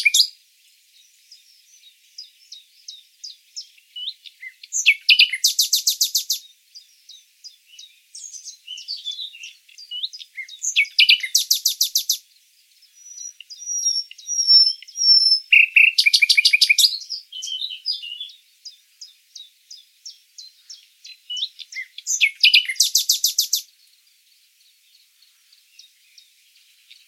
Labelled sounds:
Common Nightingale (Luscinia megarhynchos)
- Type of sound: song